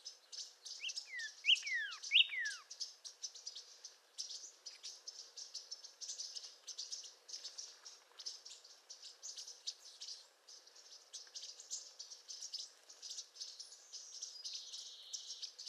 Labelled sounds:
Northern Cardinal (Cardinalis cardinalis)
- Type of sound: song